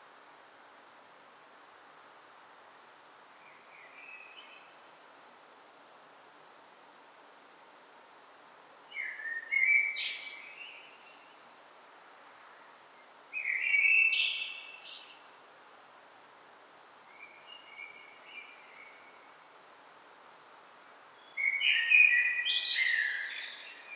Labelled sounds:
Common Blackbird (Turdus merula)
- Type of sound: song